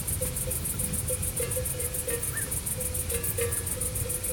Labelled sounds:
Black-crowned Night Heron (Nycticorax nycticorax)
- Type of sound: nocturnal flight call
- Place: Sare, Pyrénées-Atlantiques, Nouvelle-Aquitaine, France
- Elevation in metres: 440
- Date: 2021-08-24 00:02